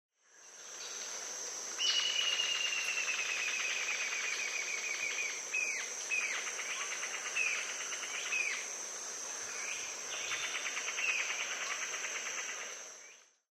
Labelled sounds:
Green-tailed Jacamar (Galbula galbula)
- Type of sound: song
- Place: Matraca trail, Inirida, Guainia, Colombia
- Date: 2021-11-20 17:00